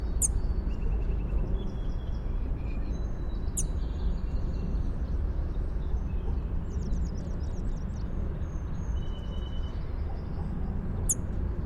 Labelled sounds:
Cinnamon-bellied Flowerpiercer (Diglossa baritula)
- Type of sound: call
- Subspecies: baritula
- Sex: male
- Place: La cantera Oriental REPSA CU Mexico DF, Mexico
- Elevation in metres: 2300
- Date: 2016-03-16 07:00